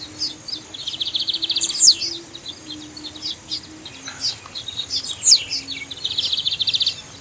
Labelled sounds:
Lined Seedeater (Sporophila lineola)
- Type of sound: song
- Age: adult
- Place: Aparecida de Goiânia, Viveiro Madeira Real, Goiás, Brazil
- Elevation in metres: 750
- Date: 2022-02-26 8:49